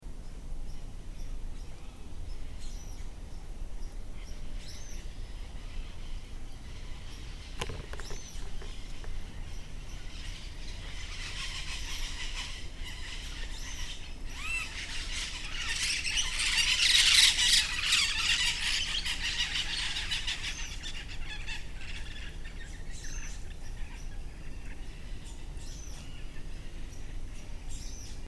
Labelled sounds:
White-fronted Amazon (Amazona albifrons)
- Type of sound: flight call
- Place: Rincón de la Vieja Lodge, Guanacaste, Costa Rica
- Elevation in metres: 650
- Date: 2013-07-07 7:30
- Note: A group of about 15-20 flying over. Squeaks in the background from juvenile Sulphur-bellied Flycatcher